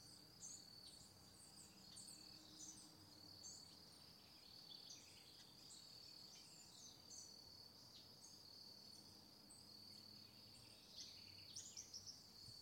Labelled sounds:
Flame-crested Tanager (Loriotus cristatus)
- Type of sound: call
- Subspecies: brunneus
- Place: Guaramirim, Guaramirim, Santa Catarina, Brazil
- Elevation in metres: 20
- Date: 2018-07-29 09:30